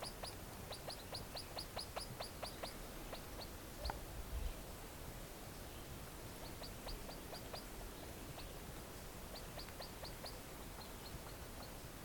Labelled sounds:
Ruffed Grouse (Bonasa umbellus)
- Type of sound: call